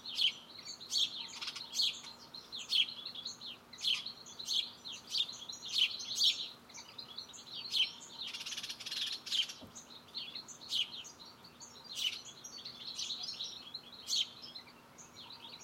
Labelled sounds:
House Sparrow (Passer domesticus)